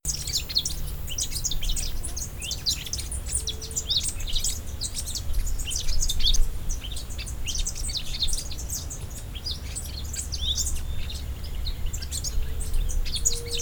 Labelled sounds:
White-vented Euphonia (Euphonia minuta)
- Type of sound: song
- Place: Finca Bayano (La Jagua Marsh), Panama
- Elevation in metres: 0
- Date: 2018-01-25 07:57
- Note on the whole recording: A group of White-vented Euphonias foraging about 3 m above me in some small trees. Same location as XC399711